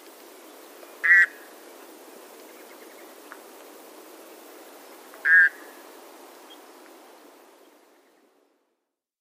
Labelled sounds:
Least Nighthawk (Chordeiles pusillus)
- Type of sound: flight call
- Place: Santana do Riacho, Minas Gerais, Brazil
- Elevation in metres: 900
- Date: 2016-09-27 17:00